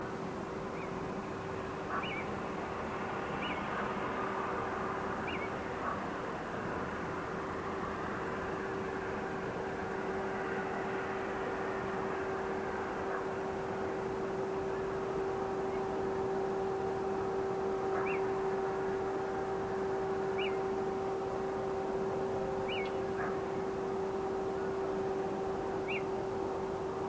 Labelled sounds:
Little Owl (Athene noctua)
- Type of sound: call
- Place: Driel, Overbetuwe, Gelderland, Netherlands
- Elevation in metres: 10
- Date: 2018-10-05 23:15